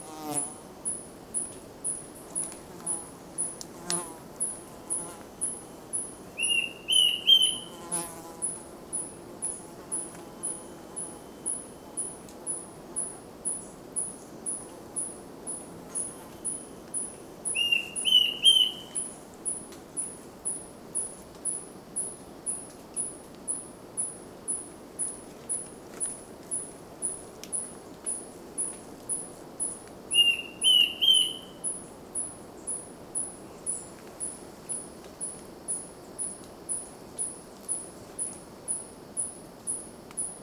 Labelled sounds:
Cundinamarca Antpitta (Grallaria kaestneri)
- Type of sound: song